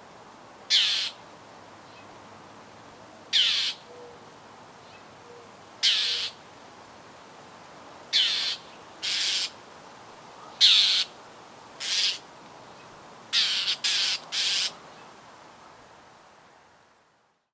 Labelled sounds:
Northern Mockingbird (Mimus polyglottos)
- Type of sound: alarm call